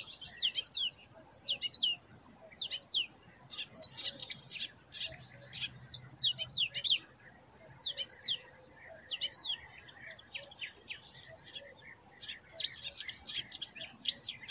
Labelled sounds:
Marsh Warbler (Acrocephalus palustris)
- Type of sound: song